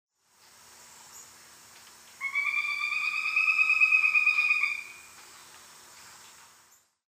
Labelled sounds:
Pileated Woodpecker (Dryocopus pileatus)
- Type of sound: call
- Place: River Lakes Conservation Area near Viera, Brevard Co, Florida, United States
- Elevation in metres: 0
- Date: 2015-08-11 08:10